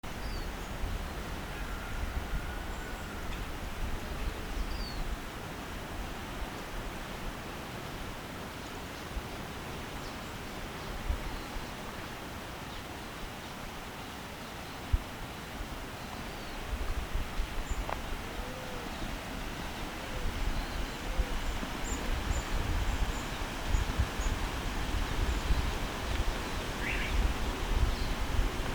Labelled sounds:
Grey-green Fruit Dove (Ptilinopus purpuratus)
- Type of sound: song
- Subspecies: frater
- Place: Marae Titiroa, Moorea, French Polynesia, France
- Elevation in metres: 100
- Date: 2011-01-30 12:00
- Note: Song begins at 18 sec. Very soft